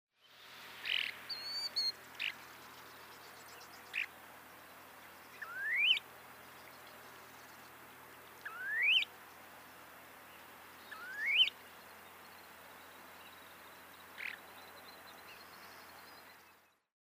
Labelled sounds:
Snowy Plover (Charadrius nivosus)
- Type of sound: call, flight call
- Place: Poe Road, Salton Sea, Imperial County, California, United States
- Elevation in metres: -70
- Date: 2015-04-27 10:14
- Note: I think the loud calls are from a bird on the ground and the other calls are a bird in flight